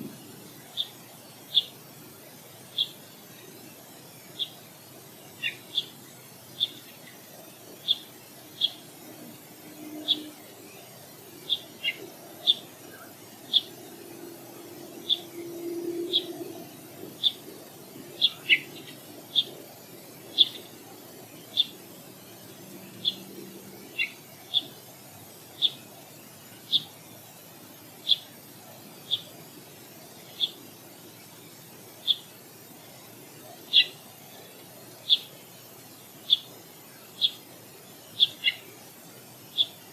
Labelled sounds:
Eurasian Tree Sparrow (Passer montanus)